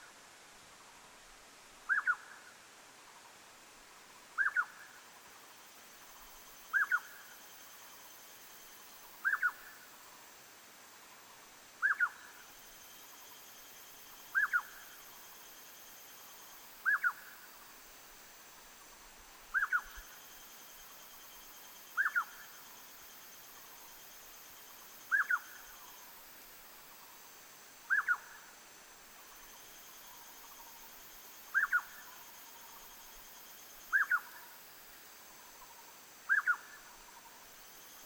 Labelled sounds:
Black-necklaced Scimitar Babbler (Erythrogenys erythrocnemis)
- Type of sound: song
- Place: Taiwan, Hualien County, Taiwan Province
- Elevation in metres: 750
- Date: 2011-05-09 07:47